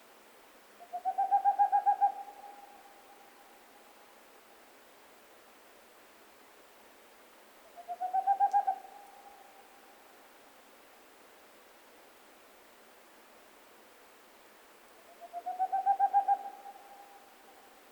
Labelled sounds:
Boreal Owl (Aegolius funereus)
- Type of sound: song